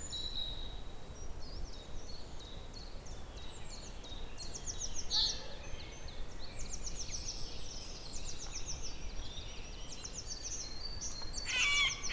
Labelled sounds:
Middle Spotted Woodpecker (Dendrocoptes medius)
- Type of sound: song